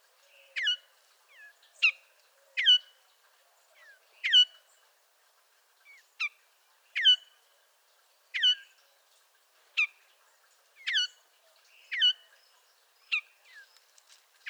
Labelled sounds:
Bullock's Oriole (Icterus bullockii)
- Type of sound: call